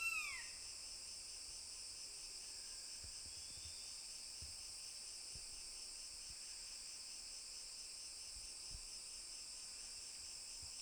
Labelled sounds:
Banded Woodpecker (Chrysophlegma miniaceum)
- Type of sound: call
- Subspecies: malaccense
- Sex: male
- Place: Base of Old road to Fraser's Hill. The Gap, Pahang, Malaysia
- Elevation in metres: 800
- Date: 2016-07-16 09:30
- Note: Typical plaintive single note from an exposed snag